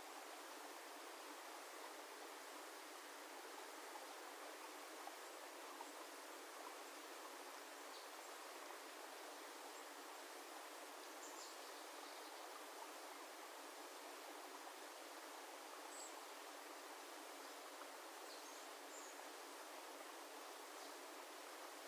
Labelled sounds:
Marsh Tit (Poecile palustris)
- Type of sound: call